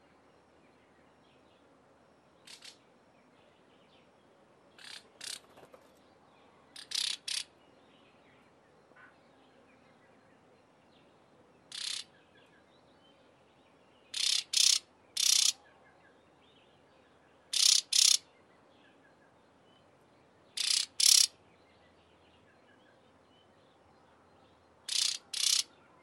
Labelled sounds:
Fiscal Flycatcher (Melaenornis silens)
- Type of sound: call
- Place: Grahamstown, Western District, Eastern Cape, South Africa
- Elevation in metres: 600
- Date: 2017-01-13 07:00
- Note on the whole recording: A male flew in about 2 metres from where I was recording and proceeded to call in a tree in a suburban garden in summer